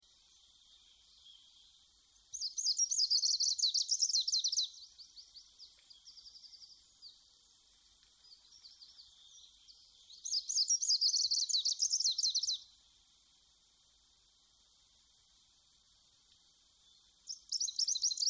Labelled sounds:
Greenish Warbler (Phylloscopus trochiloides)
- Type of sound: song
- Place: Hällekis camping, Kinnekulle, Västergötland, Sweden
- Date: 1992-06-12